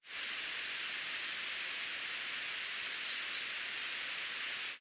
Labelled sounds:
Slate-throated Whitestart (Myioborus miniatus)